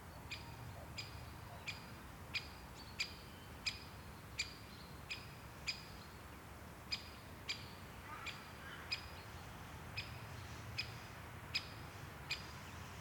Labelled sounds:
Great Spotted Woodpecker (Dendrocopos major)
- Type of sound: call